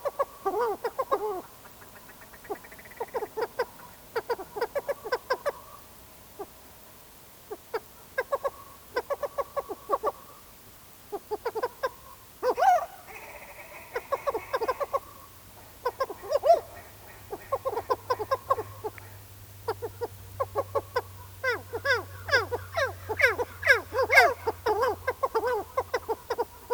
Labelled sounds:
Willow Ptarmigan (Lagopus lagopus)
- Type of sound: call